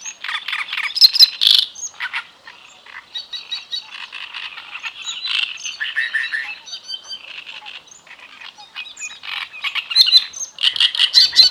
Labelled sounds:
Great Reed Warbler (Acrocephalus arundinaceus)
- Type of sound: song